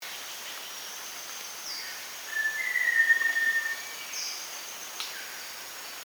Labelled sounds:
Black-faced Antthrush (Formicarius analis)
- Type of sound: song
- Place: Cristalino Jungle Lodge, Alta Floresta, Mato Grosso, Brazil
- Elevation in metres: 260
- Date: 2018-10-28 07:00
- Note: About 70ft away in understory of terra firme